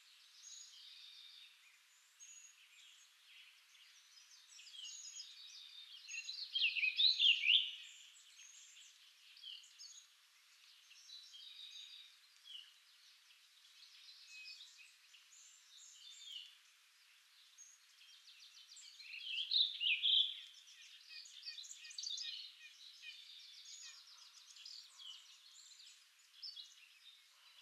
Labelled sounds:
Warbling Vireo (Vireo gilvus)
- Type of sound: song